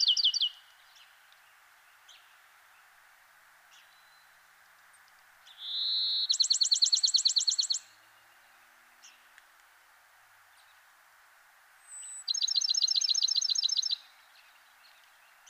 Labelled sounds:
Bachman's Sparrow (Peucaea aestivalis)
- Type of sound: song